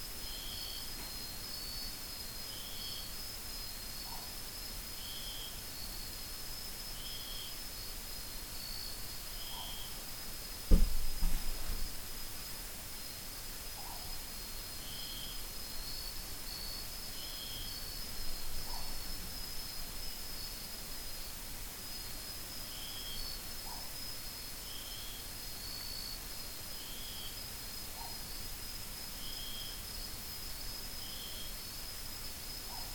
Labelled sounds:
Luzon Hawk-Owl (Ninox philippensis)
- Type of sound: call